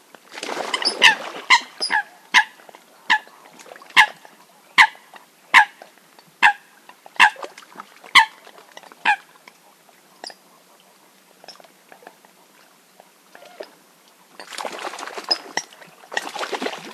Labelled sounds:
Eurasian Coot (Fulica atra)
- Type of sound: call